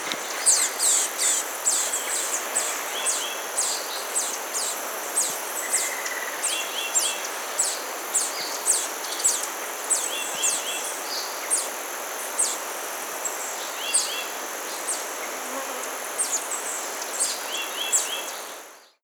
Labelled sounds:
Yellow-bellied Tanager (Ixothraupis xanthogastra)
- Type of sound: begging call, call
- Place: Reserva Natural La Isla Escondida, Orito, Putumayo, Colombia
- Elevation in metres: 850
- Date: 2020-12-12 16:30